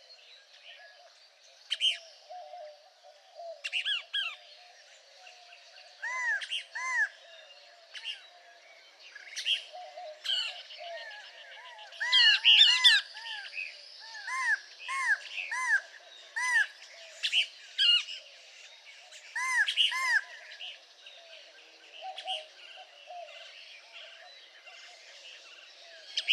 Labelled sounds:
Cassin's Kingbird (Tyrannus vociferans)
- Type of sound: call